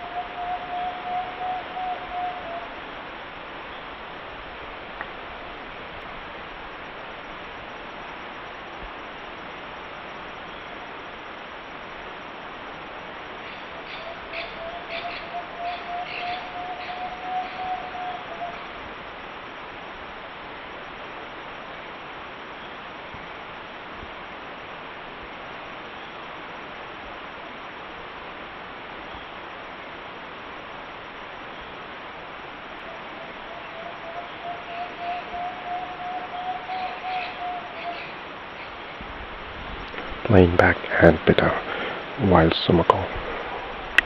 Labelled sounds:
Plain-backed Antpitta (Grallaria haplonota)
- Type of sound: song